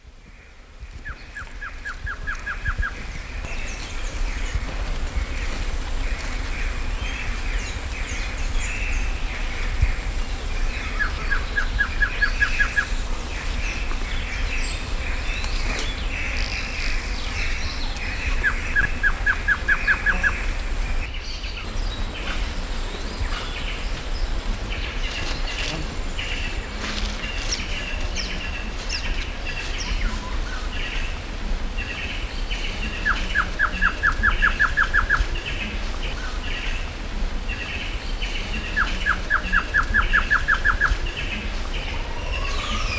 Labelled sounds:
Black Antshrike (Thamnophilus nigriceps)
- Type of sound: song
- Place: Darien El Real 300 -, Panama
- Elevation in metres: 600
- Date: 1995-04-15